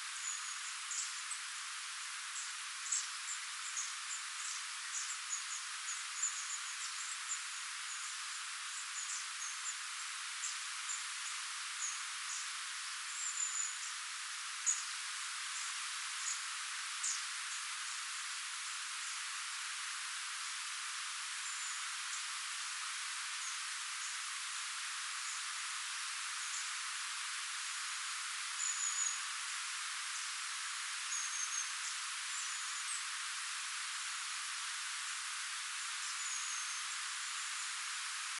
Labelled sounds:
Long-tailed Tit (Aegithalos caudatus)